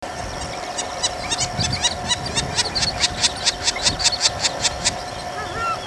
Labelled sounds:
Wattled Jacana (Jacana jacana)
- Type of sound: call
- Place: Estância Santa Maria - Jaguarão, Rio Grande do Sul, Brazil
- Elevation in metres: 25
- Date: 2006-02-26 07:24